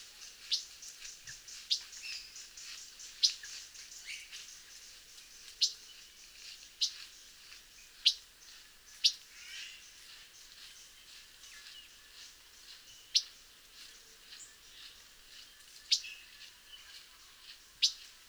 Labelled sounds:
Red-breasted Chat (Granatellus venustus)
- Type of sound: call
- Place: Oax, Mex, parque Nacional Huatulco, Mexico
- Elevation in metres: 100
- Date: 2024-03-14 17:13